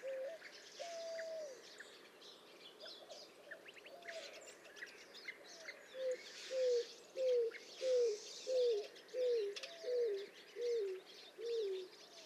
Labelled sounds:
Greater Roadrunner (Geococcyx californianus)
- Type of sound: song